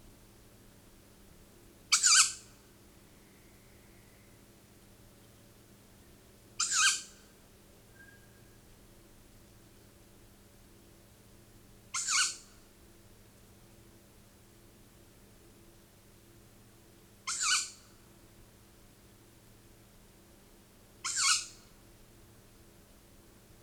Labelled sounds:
Tawny Owl (Strix aluco)
- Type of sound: call